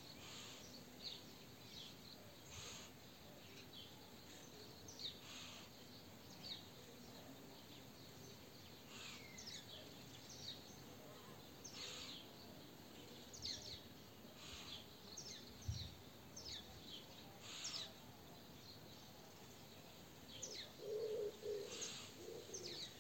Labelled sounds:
Common Wood Pigeon (Columba palumbus)
- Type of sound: song